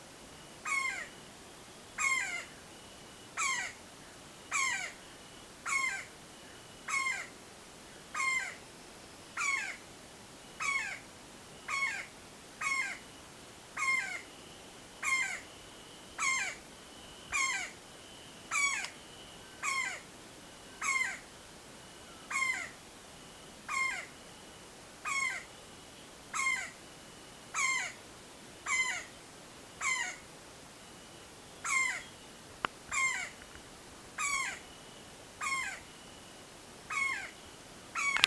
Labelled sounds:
Powerful Woodpecker (Campephilus pollens)
- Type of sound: song